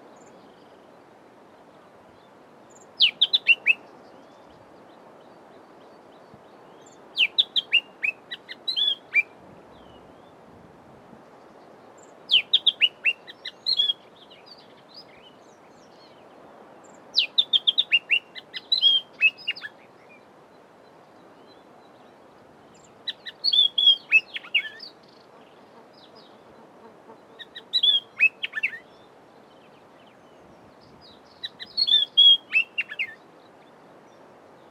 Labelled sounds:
Chestnut-vented Warbler (Curruca subcoerulea)
- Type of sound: song